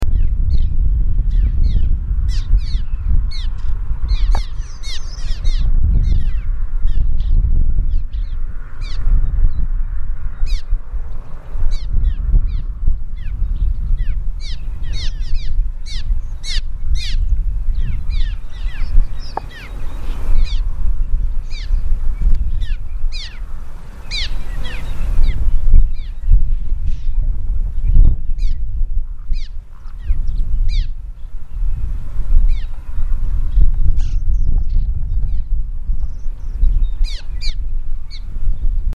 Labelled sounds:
American Cliff Swallow (Petrochelidon pyrrhonota)
- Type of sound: call
- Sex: female, male
- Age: adult
- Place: Roll, Yuma County, Arizona, United States
- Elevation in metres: 100
- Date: 2020-04-18 12:00
- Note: Vast arid dry desert with agriculture fields and water canals. The birds were swooping in low over the canal to drink. Right overhead calling